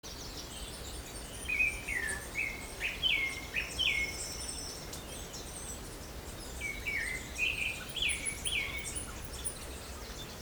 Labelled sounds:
Grey-backed Thrush (Turdus hortulorum)
- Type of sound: song
- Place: Khasanskiy rayon, Primorskiy kray, Russian Federation
- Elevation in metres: 130
- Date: 2016-05-18 09:00